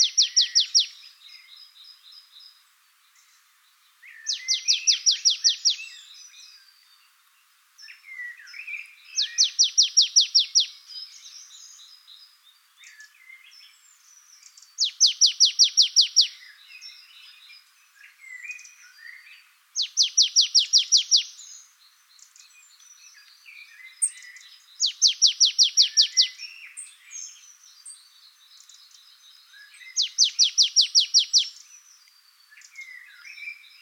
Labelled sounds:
Marsh Tit (Poecile palustris)
- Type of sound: song